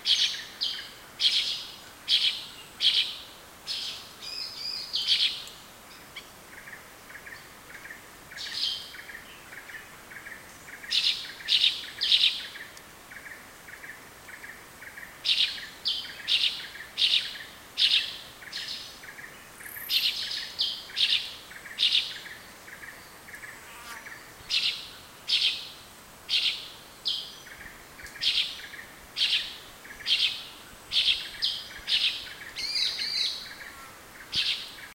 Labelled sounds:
Sultan Tit (Melanochlora sultanea)
- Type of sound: call